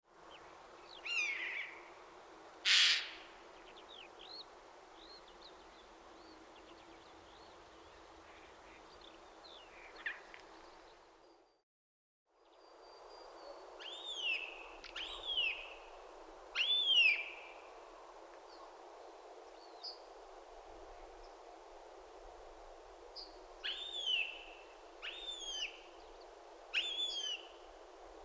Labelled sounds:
Eurasian Jay (Garrulus glandarius)
- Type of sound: call, imitation
- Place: Gmina Lipowiec Kościelny (near Cegielnia Lewicka), mławski, mazowieckie, Poland
- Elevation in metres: 160
- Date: 2017-02-26 10:00